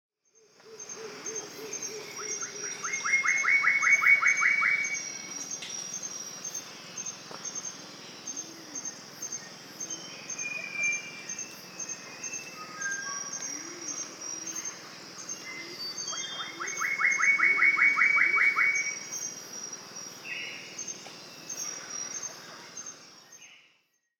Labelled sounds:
Shining Flycatcher (Myiagra alecto)
- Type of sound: song
- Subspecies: melanonotus
- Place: near Marandan Weser, Batanta, Indonesia
- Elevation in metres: 30
- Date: 2019-08-26 08:00